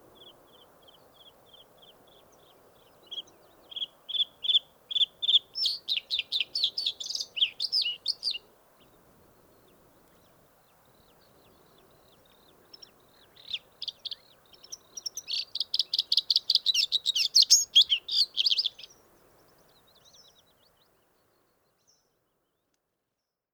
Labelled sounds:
Bluethroat (Luscinia svecica)
- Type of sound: song